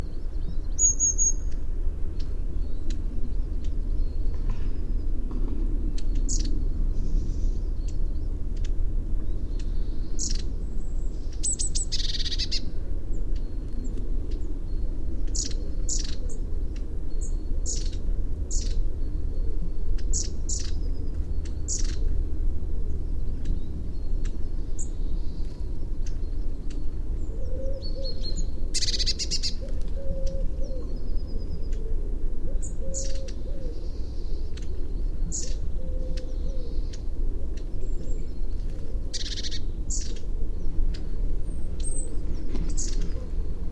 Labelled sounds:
Long-tailed Tit (Aegithalos caudatus)
- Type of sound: call
- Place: Tyresta National Park, Sweden
- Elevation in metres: 15
- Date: 2012-04-01
- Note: A pair calling from Willow bushes beside a small wetland